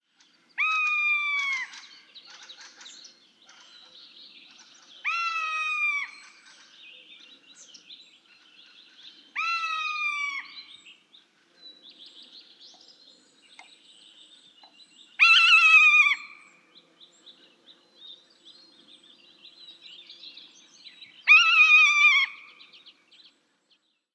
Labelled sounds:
Rough-legged Buzzard (Buteo lagopus)
- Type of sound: alarm call
- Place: Gransjön, Vilhelmina Municipality, Västerbotten County, Sweden
- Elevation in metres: 550
- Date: 2022-06-08 05:30